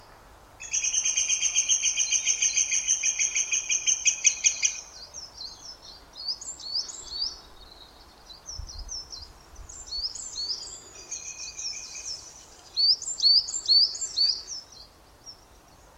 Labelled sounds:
Iberian Green Woodpecker (Picus sharpei)
- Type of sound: song
- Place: Sete Fontes, São Victor (near Braga) Braga, Portugal
- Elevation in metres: 220
- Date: 2024-03-20 10:45